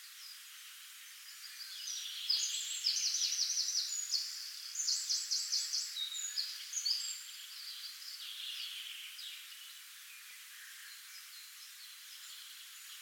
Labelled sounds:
Eurasian Wren (Troglodytes troglodytes)
- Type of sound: song